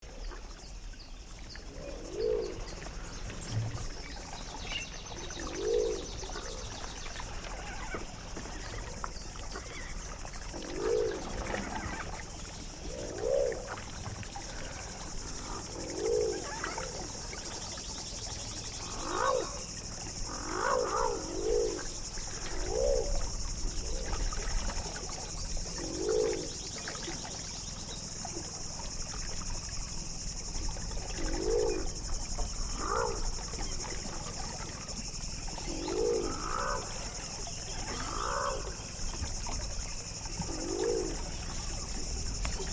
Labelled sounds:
Spice Imperial Pigeon (Ducula myristicivora)
- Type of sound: call
- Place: Meos Mansar, Kabupaten Raja Ampat, Papua Barat, Indonesia
- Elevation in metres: -20
- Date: 2017-09-06 17:00